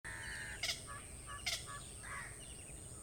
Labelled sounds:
Black Bittern (Ixobrychus flavicollis)
- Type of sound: call
- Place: Chennithala, Alappuzha, Kerala, India
- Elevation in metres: 0
- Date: 2020-12-01 07:30